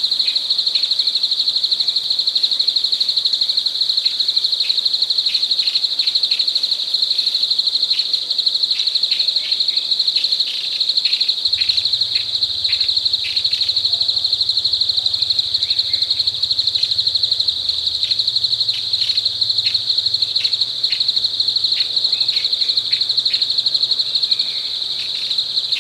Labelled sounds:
Tanzanian Illadopsis (Illadopsis distans)